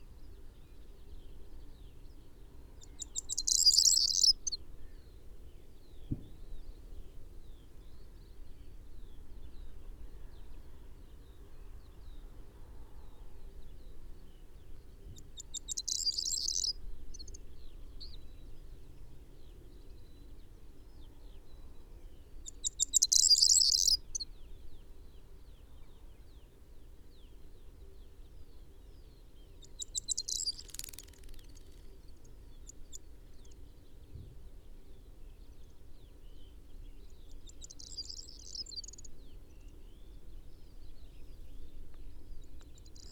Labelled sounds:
Corn Bunting (Emberiza calandra)
- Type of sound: song
- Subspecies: calandra
- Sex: male
- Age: adult
- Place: Ryedale District, (near Helperthorpe), North Yorkshire, England, United Kingdom
- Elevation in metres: 90
- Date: 2020-06-01 08:17
- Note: Corn bunting song ... dpa 4060s in parabolic to MIxPre3 ... not edited ... background noise